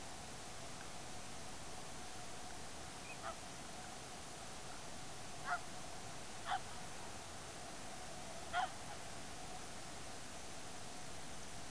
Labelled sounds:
Whooper Swan (Cygnus cygnus)
- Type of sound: call
- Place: Tacumshin Lake (East End), County Wexford, Ireland
- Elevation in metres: 0
- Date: 2024-01-13 06:30